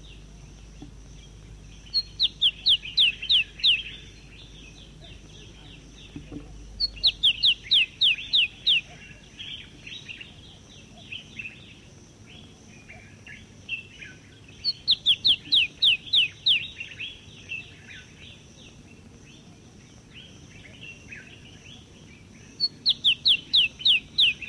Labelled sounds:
Splendid Sunbird (Cinnyris coccinigastrus)
- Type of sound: song